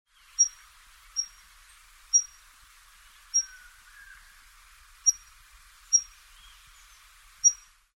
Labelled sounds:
Bluish Flowerpiercer (Diglossa caerulescens)
- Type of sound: call
- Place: Bogota, Quebrada la Vieja, Colombia
- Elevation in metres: 2900
- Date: 2002-12-12 07:00
- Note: typical one-note tseets